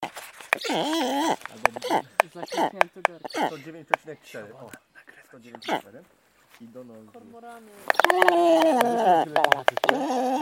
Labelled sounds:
Black Stork (Ciconia nigra)
- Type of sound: alarm call
- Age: juvenile
- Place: Gmina Jędrzejów (near Lasków), jędrzejowski, świętokrzyskie, Poland
- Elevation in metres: 1
- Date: 2015-06-18 16:00
- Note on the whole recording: during ringing sounds